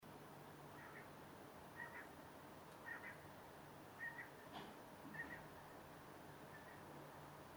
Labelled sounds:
Common Quail (Coturnix coturnix)
- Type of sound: nocturnal flight call
- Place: Poznań, Poznań, Wielkopolskie, Poland
- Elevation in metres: 80
- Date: 2020-06-03 02:00